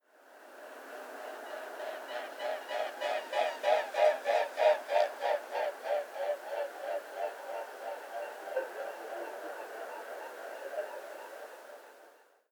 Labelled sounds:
Mute Swan (Cygnus olor)
- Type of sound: wing beats
- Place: Tychy Hetmańska (near Tychy), Tychy, śląskie, Poland
- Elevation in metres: 260
- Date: 2020-03-11 22:47